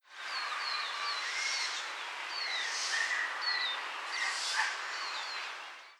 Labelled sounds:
Eurasian Siskin (Spinus spinus)
- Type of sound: flight call
- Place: Mellat Park, Minab, Hormozgan Province, Iran
- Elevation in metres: 40
- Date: 2019-12-02 15:30